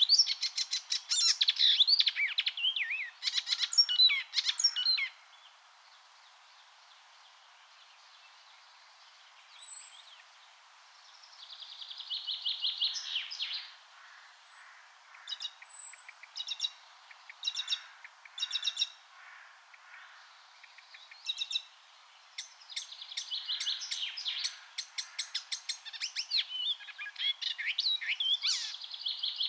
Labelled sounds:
Icterine Warbler (Hippolais icterina)
- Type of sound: song